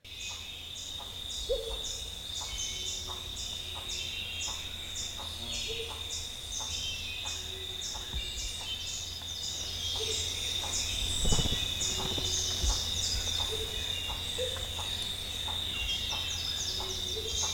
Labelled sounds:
White-throated Toucanet (Aulacorhynchus albivitta)
- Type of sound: song
- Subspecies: griseigularis
- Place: Hacienda Termópilas, El Laurel, Neira, Caldas, Colombia
- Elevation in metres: 2250
- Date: 2002-02-25